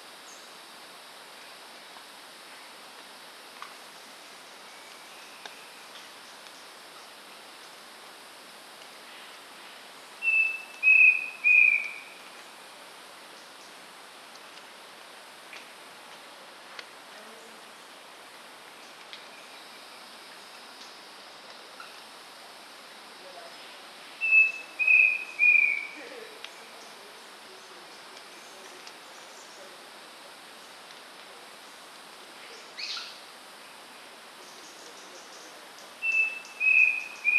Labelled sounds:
Brush Cuckoo (Cacomantis variolosus)
- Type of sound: song